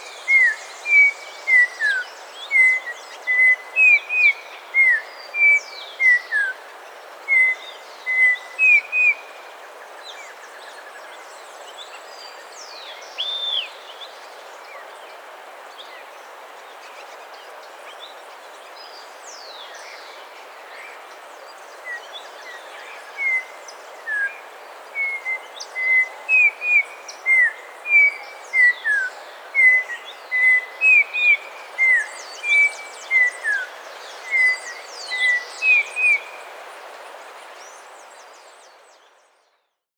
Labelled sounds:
Yellow-backed Oriole (Icterus chrysater)
- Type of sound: song